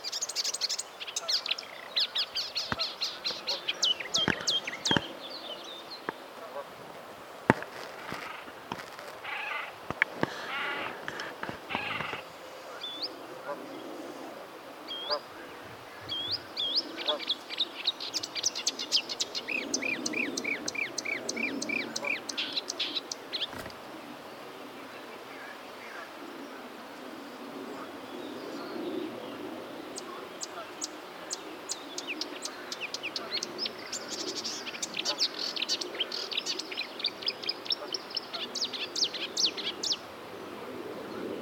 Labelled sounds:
Marsh Warbler (Acrocephalus palustris)
- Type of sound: song